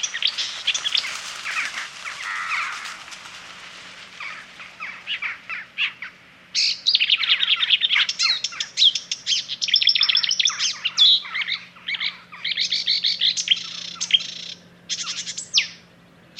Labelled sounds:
Marsh Warbler (Acrocephalus palustris)
- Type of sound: song